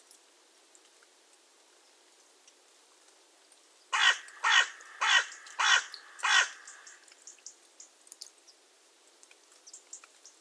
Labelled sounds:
Hooded Crow (Corvus cornix)
- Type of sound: call